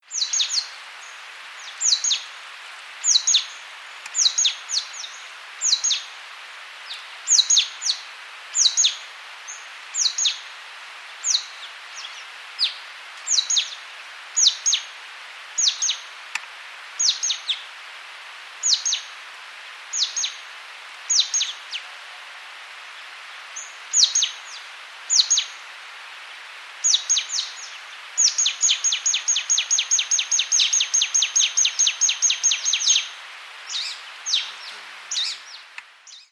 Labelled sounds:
Mountain Bulbul (Ixos mcclellandii)
- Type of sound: call
- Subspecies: similis
- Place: Pianma road, Nujiang, Yunnan, China
- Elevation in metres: 2900
- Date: 2019-12-28 14:00